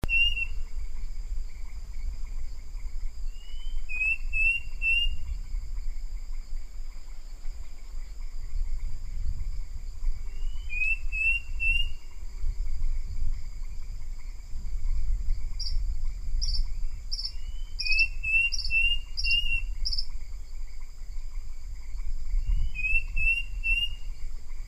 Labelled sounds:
Striped Cuckoo (Tapera naevia)
- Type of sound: song
- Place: Colombia, Valle del Cauca, Municipio de Andalucía, Corregimiento Campo Alegre, Finca Charco de Oro, Humedal La Bolsa
- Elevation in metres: 900
- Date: 2010-03-12 12:00